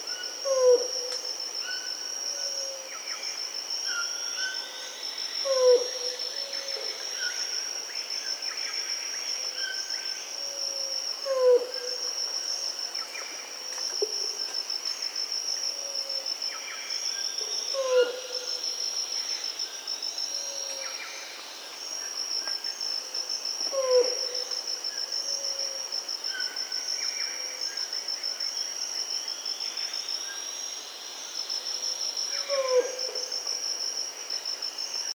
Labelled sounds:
Zigzag Heron (Zebrilus undulatus)
- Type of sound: song